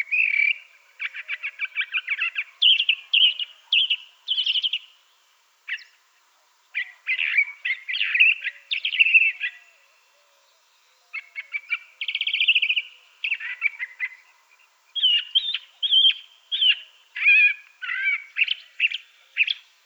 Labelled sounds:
Crissal Thrasher (Toxostoma crissale)
- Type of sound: song